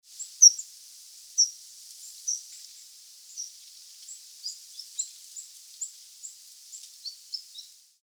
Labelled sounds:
Anchieta's Sunbird (Anthreptes anchietae)
- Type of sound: call
- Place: Kasanka National Park, Zambia
- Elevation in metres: 1200
- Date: 2020-04-02